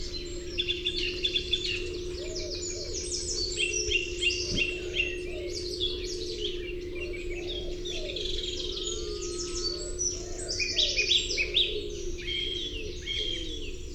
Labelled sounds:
Song Thrush (Turdus philomelos)
- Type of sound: song